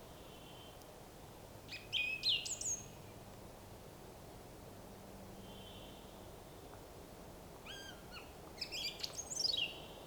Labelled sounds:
Song Thrush (Turdus philomelos)
- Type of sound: song